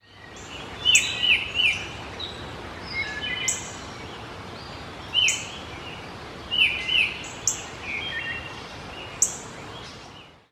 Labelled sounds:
Baltimore Oriole (Icterus galbula)
- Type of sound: call
- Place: East Norriton Township (near Norristown), Montgomery County, Pennsylvania, United States
- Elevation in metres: 50
- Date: 2016-05-26 08:50
- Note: Call reminiscent of a Tufted Titmouse